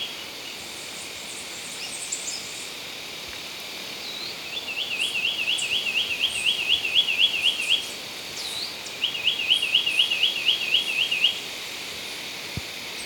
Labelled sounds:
Olivaceous Greenlet (Hylophilus olivaceus)
- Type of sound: song